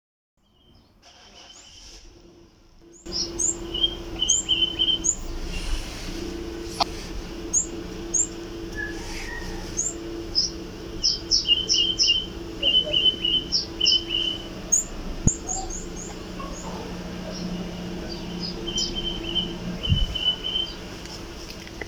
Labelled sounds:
African Paradise Flycatcher (Terpsiphone viridis)
- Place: Gwarinpa Estate, Abuja, Federal Capital Territory, Nigeria
- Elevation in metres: 460
- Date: 2020-12-20 10:00